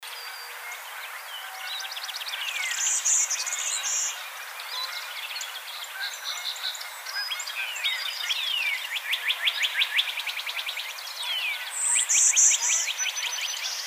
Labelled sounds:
Golden-winged Warbler (Vermivora chrysoptera)
- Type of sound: song
- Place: Elsen's Hill, DuPage County, Illinois, United States
- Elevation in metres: 240
- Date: 2016-05-03 6:46
- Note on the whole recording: Regular and alternate songs